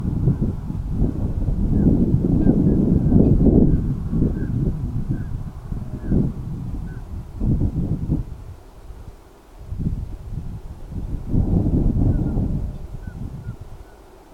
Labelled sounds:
Common Scoter (Melanitta nigra)
- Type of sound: flight call, nocturnal flight call
- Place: Rushcliffe District (near East Bridgford), Nottinghamshire, England, United Kingdom
- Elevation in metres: 50
- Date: 2018-03-22 01:30
- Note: Recorded on a non mig set up